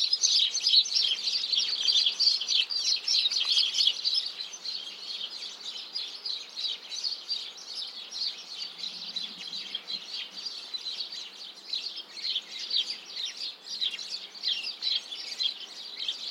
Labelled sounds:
House Sparrow (Passer domesticus)
- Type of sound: song